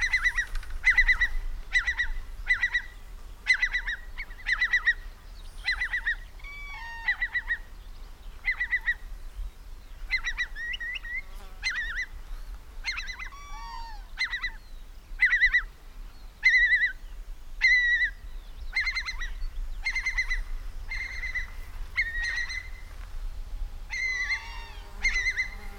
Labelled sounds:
Eurasian Curlew (Numenius arquata)
- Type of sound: alarm call